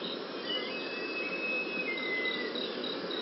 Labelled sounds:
Flores Hawk-Eagle (Nisaetus floris)
- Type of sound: call
- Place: Alor Selatan, Kabupaten Alor, Nusa Tenggara Timur, Indonesia
- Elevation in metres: 1100
- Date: 2017-06-18 08:00